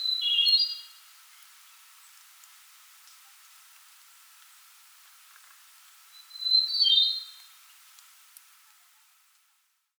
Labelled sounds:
White-tailed Robin (Myiomela leucura)
- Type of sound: song
- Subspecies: montium
- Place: Anmashan, Taichung County, Taiwan
- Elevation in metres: 2400
- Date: 2017-10-01 07:30